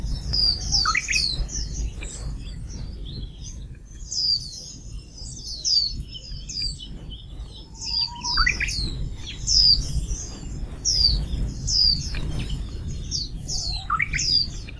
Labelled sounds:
Manchurian Bush Warbler (Horornis canturians)
- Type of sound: song
- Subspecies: borealis
- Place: Hanoi, Vietnam
- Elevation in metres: 2
- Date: 2015-03-18 10:30